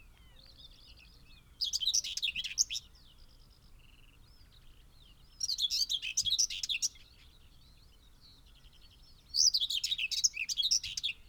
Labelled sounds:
Common Whitethroat (Curruca communis)
- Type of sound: song